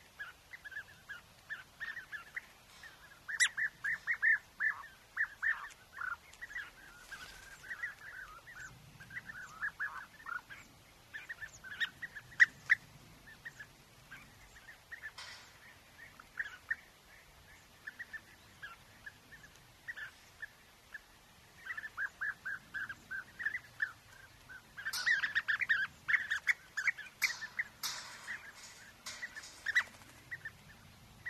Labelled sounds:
European Bee-eater (Merops apiaster)